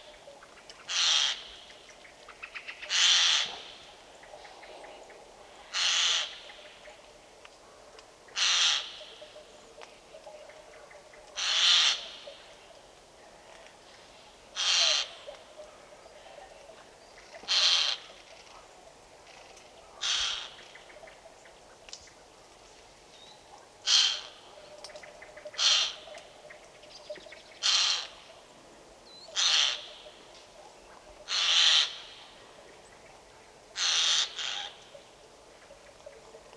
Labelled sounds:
Eurasian Jay (Garrulus glandarius)